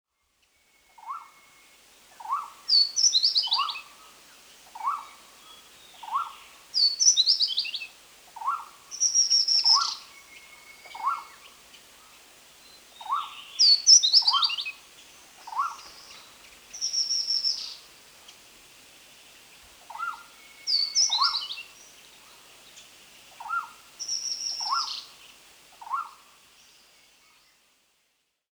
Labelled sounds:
Black-crowned Fulvetta (Schoeniparus klossi)
- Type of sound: song
- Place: Mount Lang Bian, Vietnam
- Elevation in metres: 2000